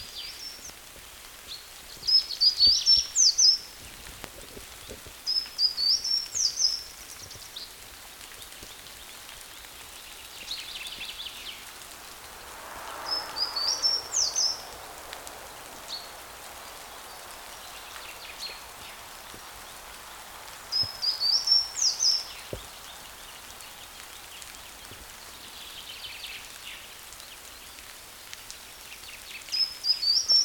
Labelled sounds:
Short-toed Treecreeper (Certhia brachydactyla)
- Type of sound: song